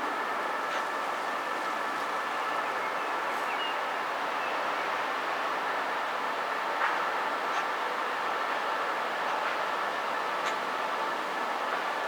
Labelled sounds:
Eurasian Magpie (Pica pica)
- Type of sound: call